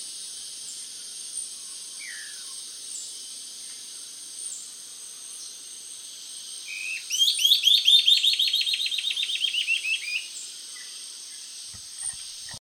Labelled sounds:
Bicolored Antbird (Gymnopithys bicolor)